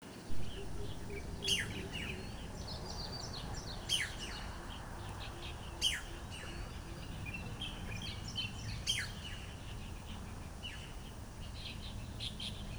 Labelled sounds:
Masked Laughingthrush (Pterorhinus perspicillatus)
- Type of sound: call
- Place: Dongping Mountain Park, Xiamen, Fujian, China
- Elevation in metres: 200
- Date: 2023-04-26 08:04